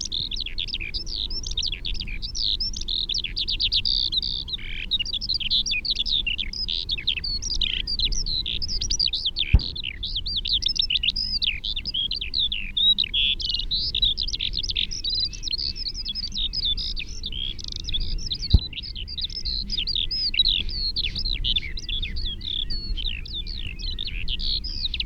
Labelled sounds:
Eurasian Skylark (Alauda arvensis)
- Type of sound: song